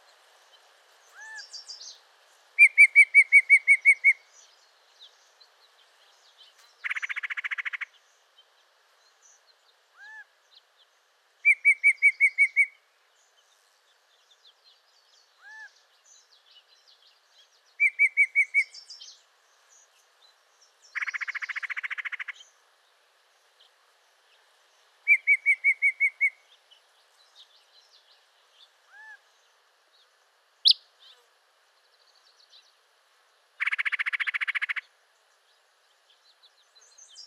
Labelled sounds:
Yellow-breasted Chat (Icteria virens)
- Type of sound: song